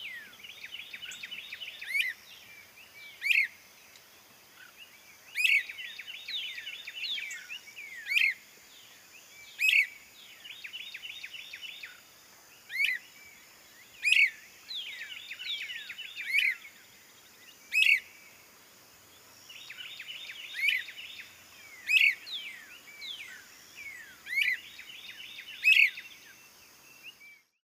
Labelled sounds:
Great Crested Flycatcher (Myiarchus crinitus)
- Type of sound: dawn song